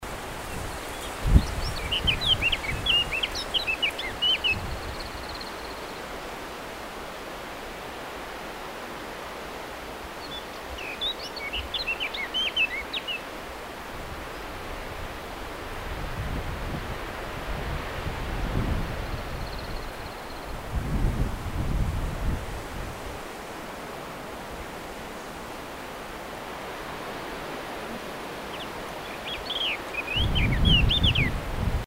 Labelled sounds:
Eurasian Blackcap (Sylvia atricapilla)
- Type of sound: song
- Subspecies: atricapilla
- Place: Villefloure, Languedoc-Rousillon, France
- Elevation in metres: 300
- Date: 2011-05-15